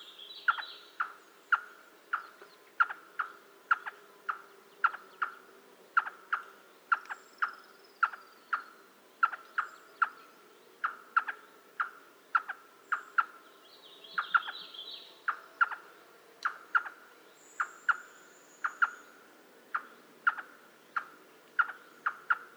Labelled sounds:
Mountain Trogon (Trogon mexicanus)